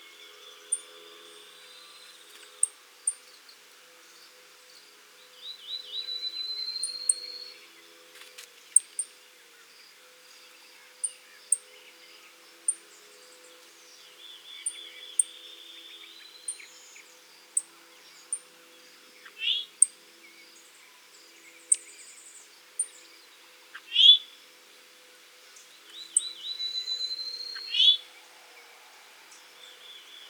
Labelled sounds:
Eastern Towhee (Pipilo erythrophthalmus)
- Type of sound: call